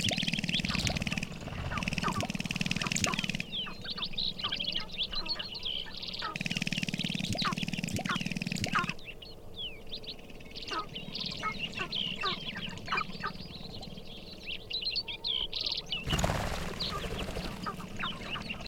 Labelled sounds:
Sharp-tailed Grouse (Tympanuchus phasianellus)